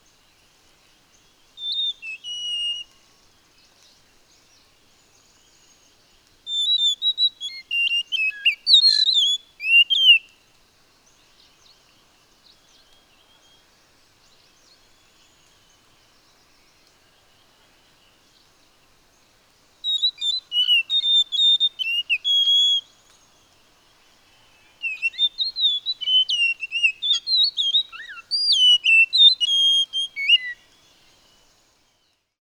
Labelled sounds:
Blue Whistling Thrush (Myophonus caeruleus)
- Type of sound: song